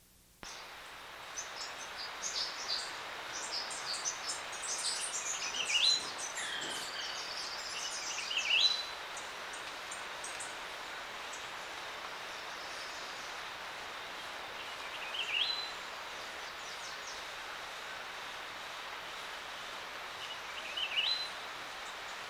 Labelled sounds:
Russet-crowned Warbler (Myiothlypis coronata)
- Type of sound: song
- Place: Parque Regional Barbas-Bremen, Filandia, Quindio. Sector Bremen-Buenos Aires, Colombia
- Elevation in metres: 1900
- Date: 2009-04-07 07:20